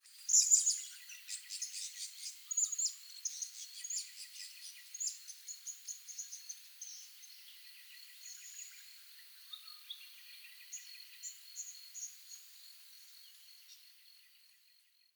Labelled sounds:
Vernal Hanging Parrot (Loriculus vernalis)
- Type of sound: flight call
- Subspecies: vernalis
- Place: Pha Ngern valley and viewpoint, Vang Vieng, Vientiane Province, Laos
- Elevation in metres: 500
- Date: 2021-01-08 07:15